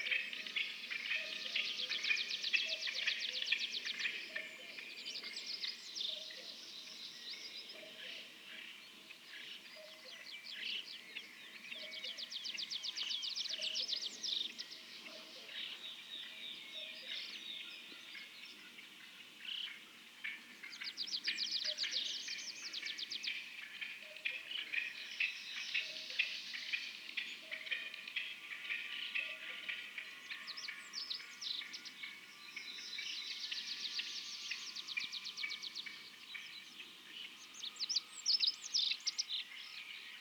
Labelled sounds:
Rock Partridge (Alectoris graeca)
- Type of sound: subsong